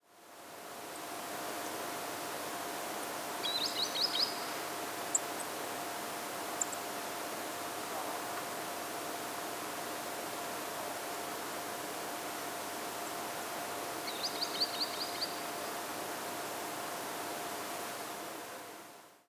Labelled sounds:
Green Sandpiper (Tringa ochropus)
- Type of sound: nocturnal flight call
- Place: Tartu, Tartu City, Tartu maakond, Estonia
- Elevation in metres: 70
- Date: 2024-04-09 02:00